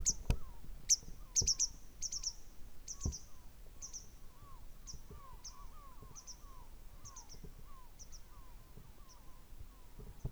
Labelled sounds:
Grey Wagtail (Motacilla cinerea)
- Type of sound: flight call
- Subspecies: patriciae
- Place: Reserva Natural da Terra Brava e Criação das Lagoas, Praia da Vitória, Azores, Portugal
- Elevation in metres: 650
- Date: 2023-03-03 10:45